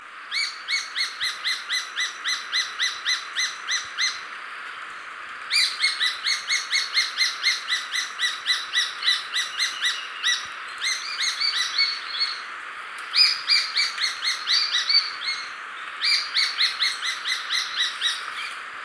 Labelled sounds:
Black-billed Treehunter (Thripadectes melanorhynchus)
- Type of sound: song
- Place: Manu Andean Slope, Cuzco, Peru
- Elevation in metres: 1000
- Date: 1995-06-27 07:00
- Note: ID certainty 100%. (Archiv. tape 30 side B track 29 seq. B)